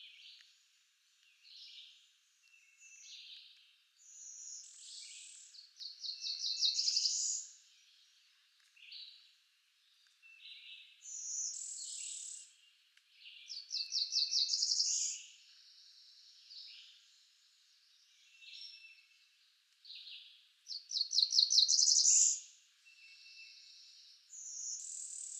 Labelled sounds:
Cerulean Warbler (Setophaga cerulea)
- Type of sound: song